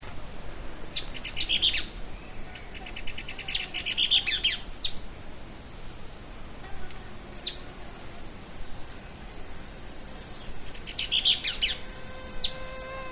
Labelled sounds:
Mouse-colored Tyrannulet (Phaeomyias murina)
- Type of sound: song
- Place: Alrededores Lago Limon (Itiyuro), Salvador Mazza, Salta, Argentina
- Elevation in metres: 700
- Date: 2013-01-23 11:00